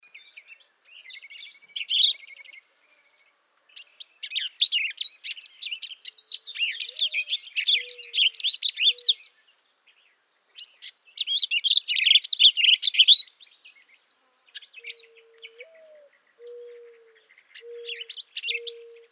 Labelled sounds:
Warbling Vireo (Vireo gilvus)
- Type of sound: song
- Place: San Simon Cienega, Cochise County, Arizona, United States
- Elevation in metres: 1100
- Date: 2015-05-05 09:11
- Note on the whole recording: song of migrant foraging at medium height in willow trees; often rather high-pitched, continuous songs, perhaps subsong of a one-year-old??, in any event a song style I hear regularly from migrants but not birds on the breeding grounds I visit (e.g., right near start after 0:03)